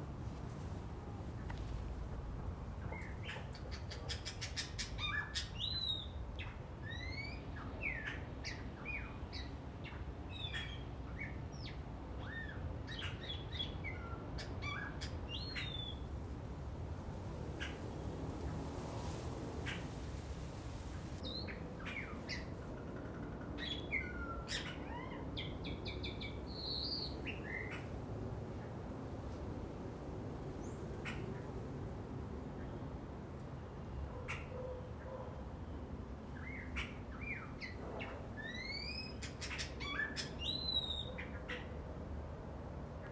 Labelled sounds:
Blue Mockingbird (Melanotis caerulescens)